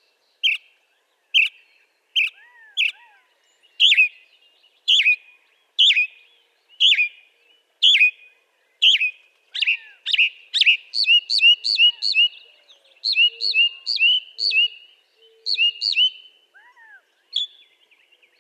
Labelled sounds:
Northern Mockingbird (Mimus polyglottos)
- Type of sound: song